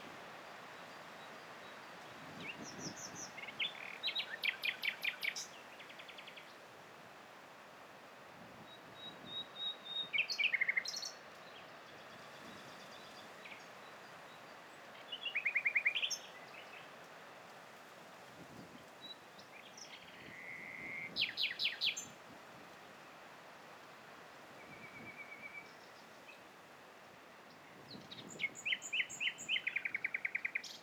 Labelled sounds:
Common Nightingale (Luscinia megarhynchos)
- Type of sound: song
- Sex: male
- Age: adult
- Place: Vysoká pri Morave, Malacky District, Bratislava Region, Slovakia
- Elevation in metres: 140
- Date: 2023-05-10 10:30
- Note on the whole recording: the edge of the alluvial forest, high wind, cloudy, +19 degrees Celsius, high-passed